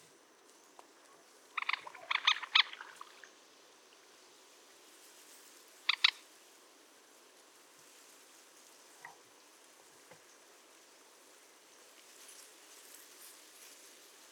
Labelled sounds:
Common Moorhen (Gallinula chloropus)
- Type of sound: agitation call
- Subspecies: chloropus
- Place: Mai Po Nature Reserve, New Territories, Hong Kong, China
- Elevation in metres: 5
- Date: 2021-11-26 11:00
- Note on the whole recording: Reed marsh, open water. Normalised, 8dB NR, 12dB HP 600Hz